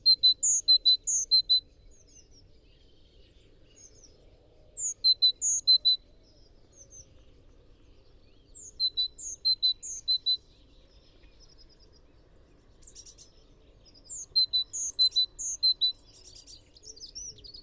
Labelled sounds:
Great Tit (Parus major)
- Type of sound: call
- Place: Ryedale District (near Helperthorpe), North Yorkshire, England, United Kingdom
- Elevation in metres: 80
- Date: 2018-02-17 07:35
- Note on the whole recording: Great tit call ... song ..? not filtered ... parabolic ... background noise